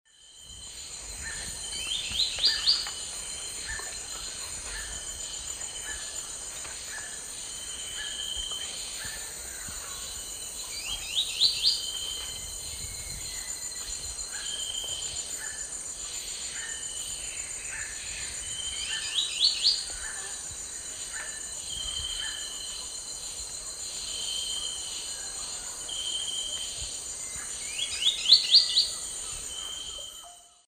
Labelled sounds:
Wedge-billed Woodcreeper (Glyphorynchus spirurus)
- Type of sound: song
- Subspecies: castelnaudii
- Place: Loreto: between Iquitos and mouth of Río Napo, Peru
- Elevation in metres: 100
- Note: Moore et al. 2013: Bird Sounds of Ecuador DVD Late afternoon